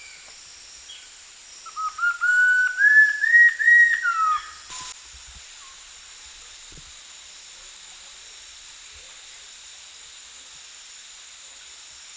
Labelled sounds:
Black-throated Wren-Babbler (Turdinus atrigularis)